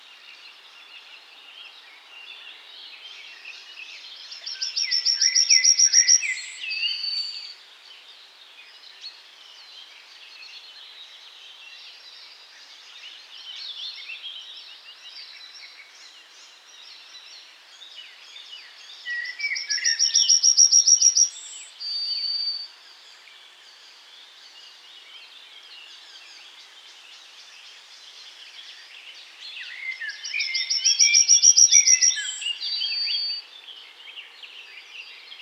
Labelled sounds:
Yellowhammer (Emberiza citrinella)
- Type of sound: song
- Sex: male
- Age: adult
- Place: Brücke bei Criewen, Germany
- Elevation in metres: 0
- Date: 2023-05-26 11:31